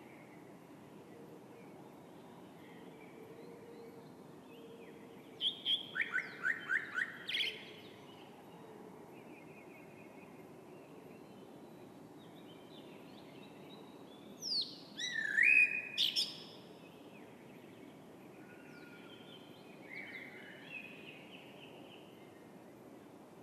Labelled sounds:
Chinese Blackbird (Turdus mandarinus)